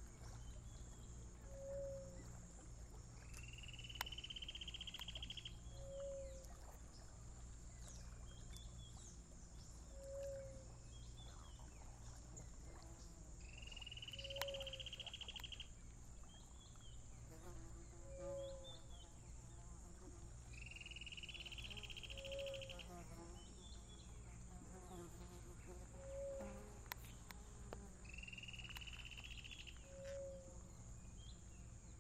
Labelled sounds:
Amazonian Streaked Antwren (Myrmotherula multostriata)